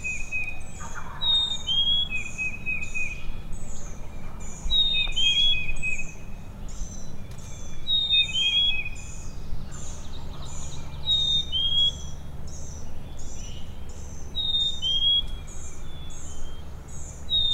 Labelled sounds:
Black-capped Chickadee (Poecile atricapillus)
- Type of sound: song